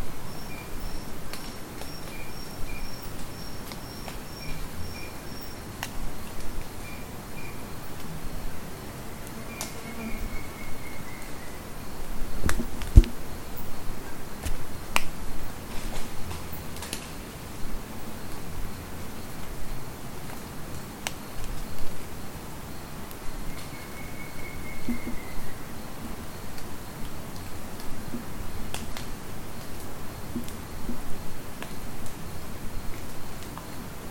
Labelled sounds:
Cocoa Woodcreeper (Xiphorhynchus susurrans)
- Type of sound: song